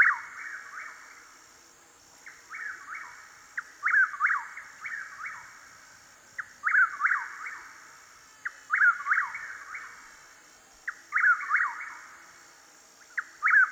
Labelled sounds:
Chuck-will's-widow (Antrostomus carolinensis)
- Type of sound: song